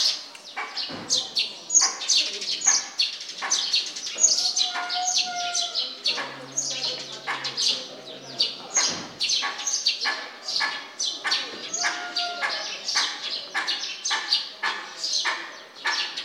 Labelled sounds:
Brown Eared Pheasant (Crossoptilon mantchuricum)
- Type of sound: call
- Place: Xuanzhong Si (Temple), Jiaocheng, Shanxi Province, China
- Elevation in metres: 1000
- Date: 2017-05-15 08:00
- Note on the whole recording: Male calling from a rock in forest above the monastery